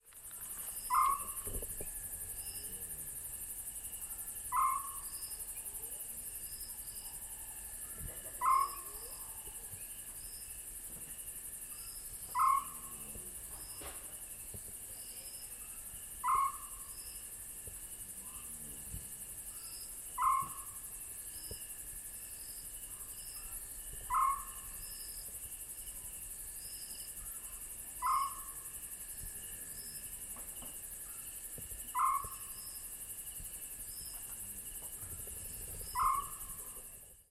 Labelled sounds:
African Scops Owl (Otus senegalensis)
- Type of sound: song
- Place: Kruger Park (near Kruger National Park), Mopani, Limpopo, South Africa
- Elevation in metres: 300
- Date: 2017-04-02 21:00
- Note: Calling from tall trees in campsite. Not seen